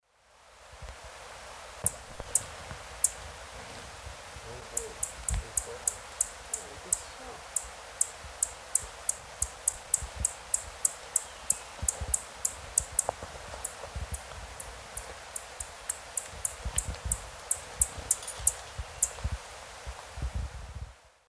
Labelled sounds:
Chestnut-breasted Coronet (Boissonneaua matthewsii)
- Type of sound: call, calls near feeder
- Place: Napo: 'Cabañas San Isidro', 1-2 km SW Cosanga, Ecuador
- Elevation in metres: 2050